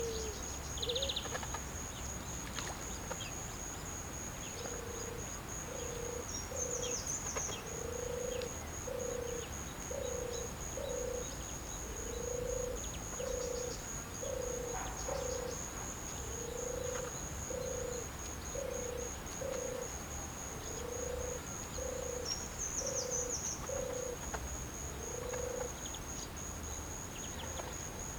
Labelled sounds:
Short-toed Treecreeper (Certhia brachydactyla)
- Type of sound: song
- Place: Mata Nacional das Dunas de Vila Real de Santo António (near Vila Real de Santo António), Vila Real de Santo António, Faro, Portugal
- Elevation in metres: 0
- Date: 2019-06-28 11:14